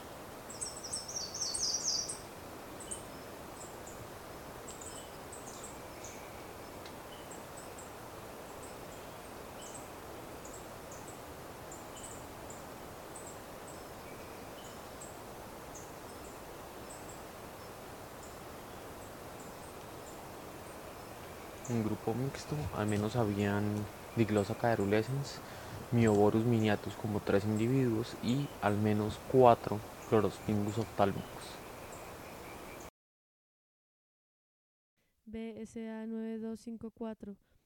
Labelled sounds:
Common Bush Tanager (Chlorospingus flavopectus)